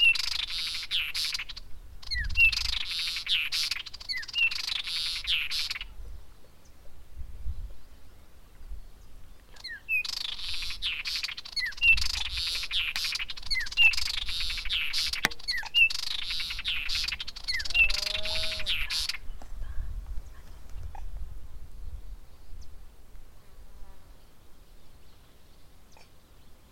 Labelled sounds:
Apolinar's Wren (Cistothorus apolinari)
- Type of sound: song